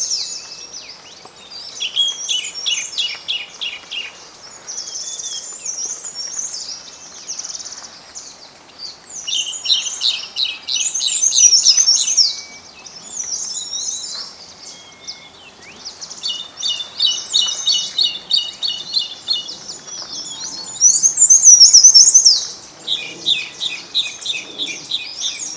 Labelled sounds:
Zappey's Flycatcher (Cyanoptila cumatilis)
- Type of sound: song